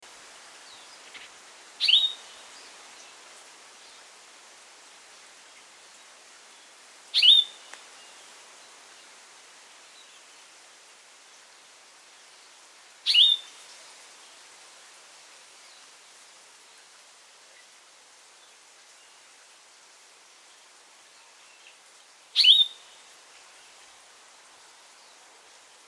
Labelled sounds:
Sombre Greenbul (Andropadus importunus)
- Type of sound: call
- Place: Greater Hermanus (near Stanford), Overberg District Municipality, Western Cape, South Africa
- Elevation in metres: 20
- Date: 2018-07-29 12:01